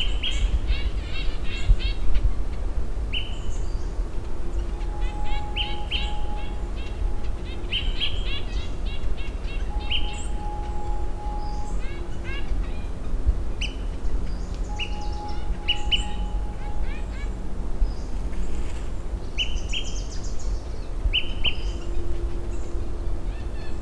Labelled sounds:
Olive-sided Flycatcher (Contopus cooperi)
- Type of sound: call